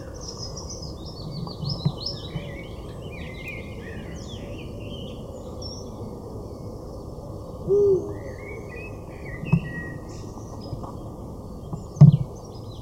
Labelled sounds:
Eurasian Eagle-Owl (Bubo bubo)
- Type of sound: song